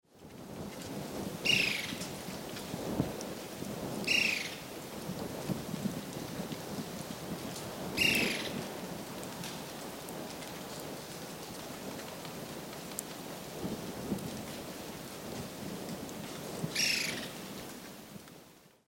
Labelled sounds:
Streak-headed Woodcreeper (Lepidocolaptes souleyetii)
- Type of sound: call
- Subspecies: souleyetii
- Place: Reserva Natural La Ceiba (Zapotillo - Loja) Cabeza de Toro, Ecuador
- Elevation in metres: 460
- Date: 2014-09-02 07:00